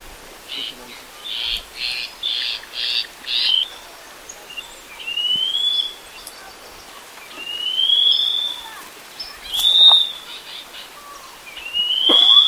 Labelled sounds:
Black-bibbed Monarch (Symposiachrus mundus)
- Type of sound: song
- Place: Babar, Maluku, Indonesia
- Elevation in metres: 50
- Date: 2014-10-17 15:30